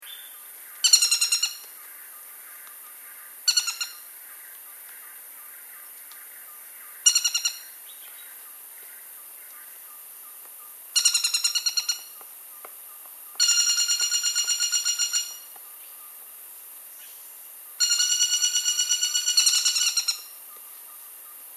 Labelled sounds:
Greater Flameback (Chrysocolaptes guttacristatus)
- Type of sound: song
- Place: Vietnam